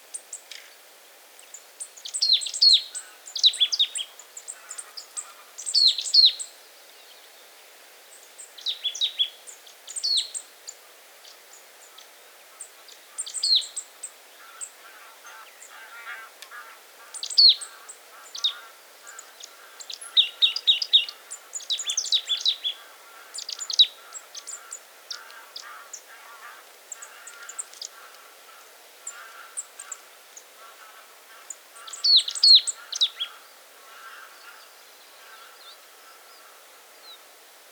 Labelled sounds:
Marsh Tit (Poecile palustris)
- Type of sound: song